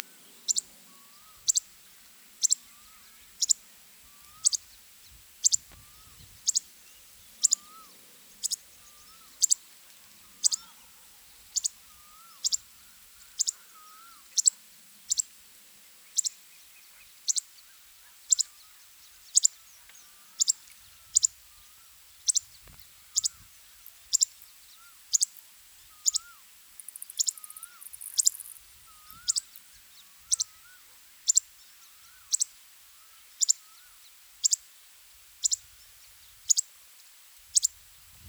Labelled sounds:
Zitting Cisticola (Cisticola juncidis)
- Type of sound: call
- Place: Lam Toiting (near Bangkok), Nong Chok, Bangkok, Thailand
- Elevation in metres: 0
- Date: 2024-01-01 14:25